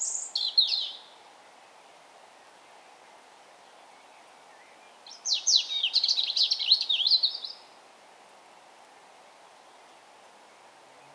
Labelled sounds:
European Robin (Erithacus rubecula)
- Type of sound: song